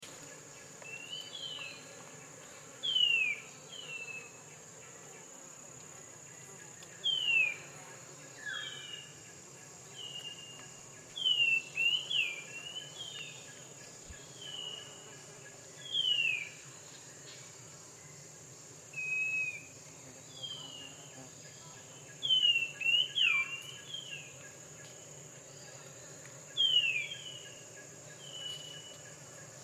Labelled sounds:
Streaked Wren-Babbler (Gypsophila brevicaudata)
- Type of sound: call, song
- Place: Soraipung, Dehing Patkai Wildlife Sanctuary, Assam, India
- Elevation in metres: 150
- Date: 2019-04-13 14:47